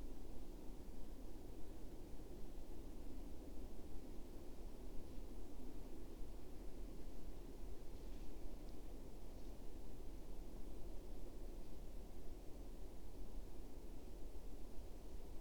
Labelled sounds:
Great Grey Owl (Strix nebulosa)
- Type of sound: song